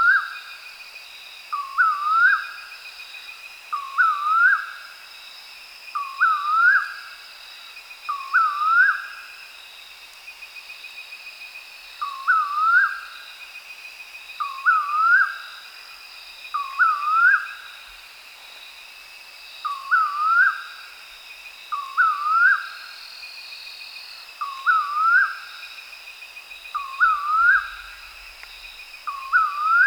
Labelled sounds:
Silky-tailed Nightjar (Antrostomus sericocaudatus)
- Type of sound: song